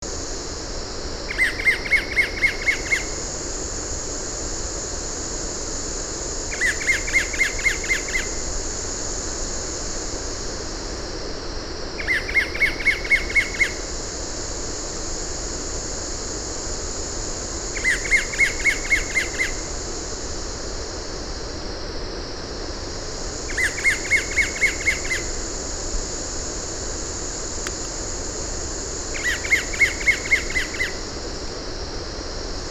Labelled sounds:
Buff-breasted Paradise Kingfisher (Tanysiptera sylvia)
- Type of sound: song
- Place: Cooktown, Queensland, Australia
- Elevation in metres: 20
- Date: 2011-11-07 12:00